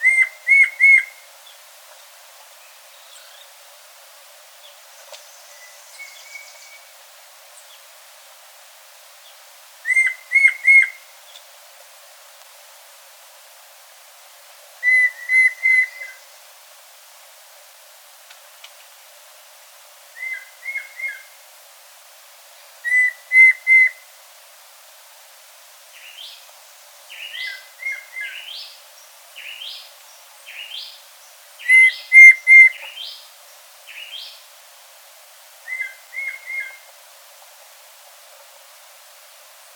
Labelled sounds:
White-bellied Antpitta (Grallaria hypoleuca)